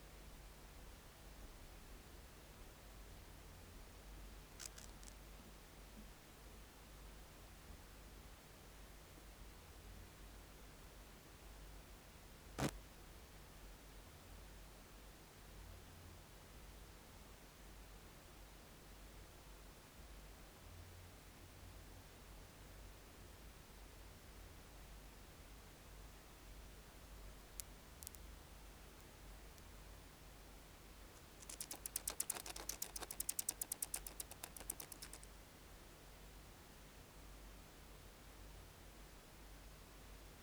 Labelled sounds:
Reissinger's Grasshopper (Chorthippus reissingeri)
- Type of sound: calling song
- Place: (Extremadura - Cáceres); Collado del Pozo de la Nieve, 2016-06-26 loc 3, Spain
- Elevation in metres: 1318
- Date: 2016-07-28 19:01